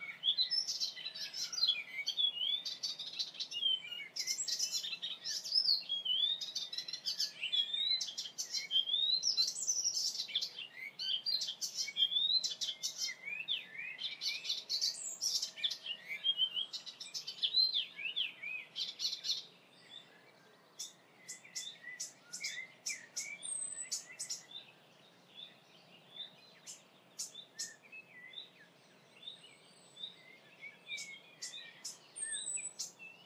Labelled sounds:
Icterine Warbler (Hippolais icterina)
- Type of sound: song